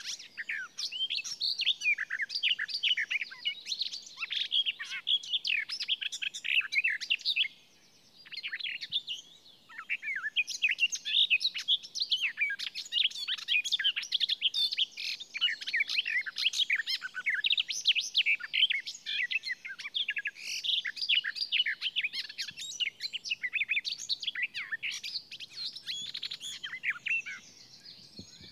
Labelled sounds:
Garden Warbler (Sylvia borin)
- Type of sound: song